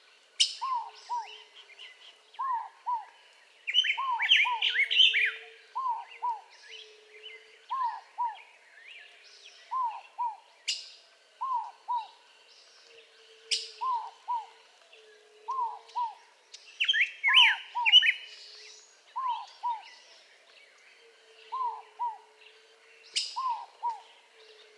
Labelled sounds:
Inca Dove (Columbina inca)
- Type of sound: song